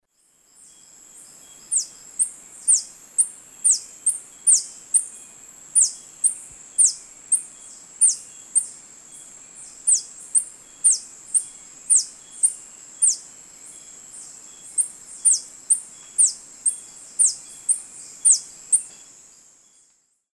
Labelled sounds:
Tooth-billed Hummingbird (Androdon aequatorialis)
- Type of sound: song
- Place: Esmeraldas: Corriente Grande, Salto del Bravo, Río Bravo, Ecuador
- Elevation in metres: 300
- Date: 2001-03-20